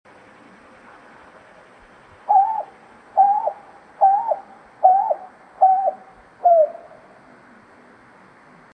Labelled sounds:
Yellow-billed Cuckoo (Coccyzus americanus)
- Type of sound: call
- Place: Congaree NP, SC, United States
- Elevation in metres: 30
- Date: 2005-08-06
- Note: trogon-like call